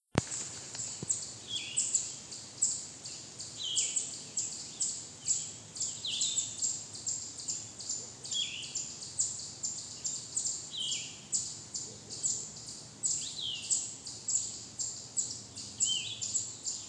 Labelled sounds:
Yellow-throated Vireo (Vireo flavifrons)
- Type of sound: song
- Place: Millbury, Worcester, Massachusetts, United States
- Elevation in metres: 120
- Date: 2013-06-16 10:20
- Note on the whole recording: Background noise are coming from chipmunks who were everywhere this morning-making me crazy. 1st record I have of this Vireo in Millbury during breeding season. I could hear bird calling while hiking